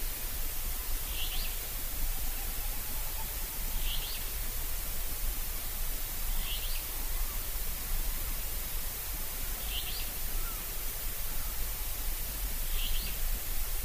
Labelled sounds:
Alder Flycatcher (Empidonax alnorum)
- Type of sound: song